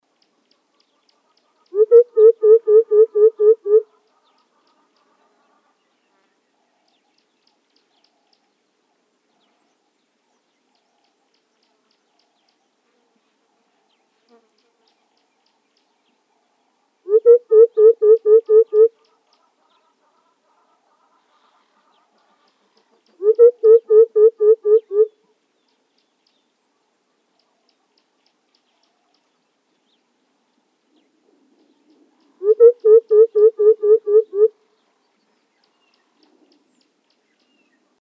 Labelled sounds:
Senegal Coucal (Centropus senegalensis)
- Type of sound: song
- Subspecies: flecki
- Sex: male
- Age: adult
- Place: Savuti, Chobe, North-West District, Botswana
- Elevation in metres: 950
- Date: 1986-01-12 08:30